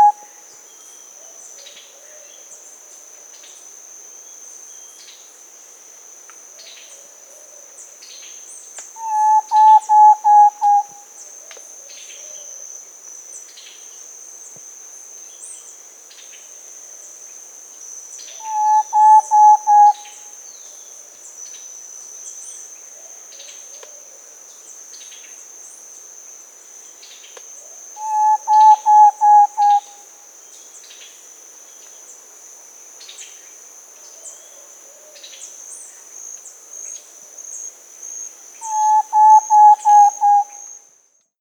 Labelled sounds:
Thrush-like Antpitta (Myrmothera campanisona)
- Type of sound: song